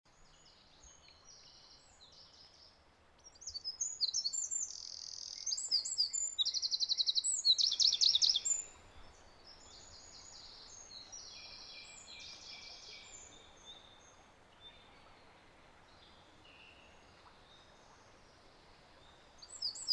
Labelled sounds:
Eurasian Wren (Troglodytes troglodytes)
- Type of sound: song
- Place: Esparreguera, Catalonia, Spain
- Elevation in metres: 250
- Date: 2009-04-18 09:00